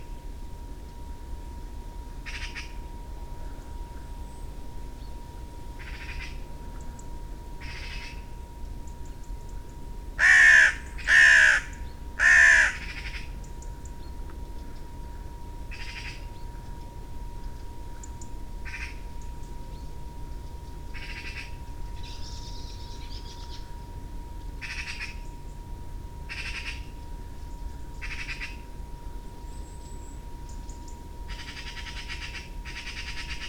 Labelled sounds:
Eurasian Magpie (Pica pica)
- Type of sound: call
- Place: Ryedale District (near West Lutton), North Yorkshire, England, United Kingdom
- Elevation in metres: 100
- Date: 2017-10-08 09:39
- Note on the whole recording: Magpie call ... not filtered ... parabolic ... background noise